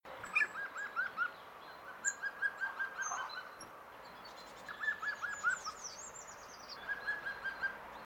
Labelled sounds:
European Green Woodpecker (Picus viridis)
- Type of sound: call
- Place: Irdning, Liezen, Steiermark, Austria
- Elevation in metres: 700
- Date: 2018-03-07 06:30
- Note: This record is a cut from a permantly recording of four hours in the park-Wood of Gumpenstein. Picus viridis I see often in this area